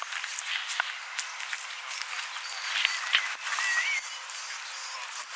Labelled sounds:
Crested Shriketit (Falcunculus frontatus)
- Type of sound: flight call
- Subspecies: leucogaster
- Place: Stirling Range National Park, Western Australia, Australia
- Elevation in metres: 300
- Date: 2018-12-03 08:30